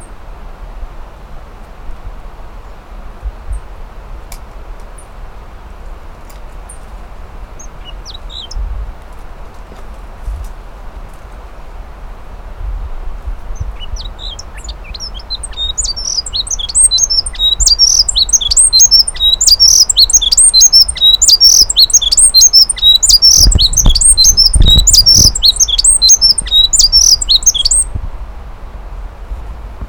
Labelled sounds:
Timberline Wren (Thryorchilus browni)
- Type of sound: song